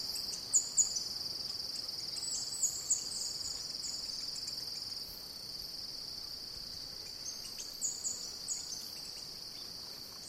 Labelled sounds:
Moluccan Myzomela (Myzomela simplex)
- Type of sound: song?
- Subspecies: mortyana
- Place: Jalan Logging Besar, East Morotai, Morotai Island, North Maluku, Indonesia
- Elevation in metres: 820
- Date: 2014-07-07 13:41
- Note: Black Sunbird near second 3. At the edge of logged/primary forest